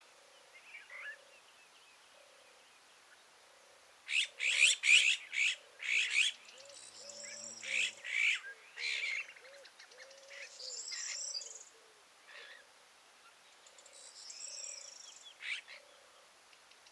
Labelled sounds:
Iberian Magpie (Cyanopica cooki)
- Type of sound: begging call, call
- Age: adult, juvenile
- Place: Valle del Guadiato (near Villaviciosa de Córdoba), Córdoba, Andalucía, Spain
- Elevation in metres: 320
- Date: 2022-05-27
- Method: in the hand
- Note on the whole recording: Un par de grupos familiares atendiendo a sus pollos. Grabación realizada en un pequeño bosquete de encinas y pinos rodeado de praderitas y con un cortijo derrumbado en las cercanías